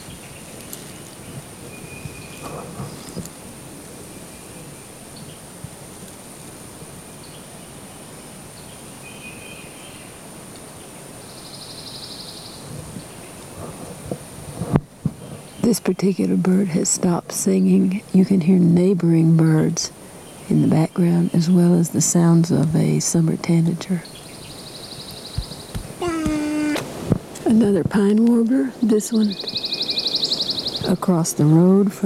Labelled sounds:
Pine Warbler (Setophaga pinus)
- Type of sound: song